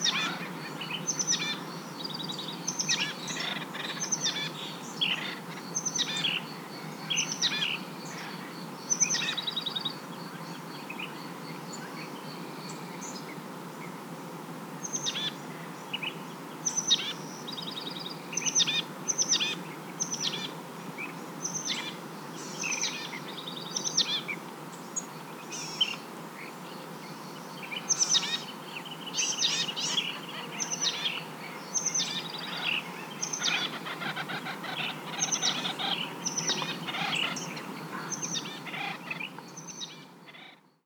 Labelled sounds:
Oak Titmouse (Baeolophus inornatus)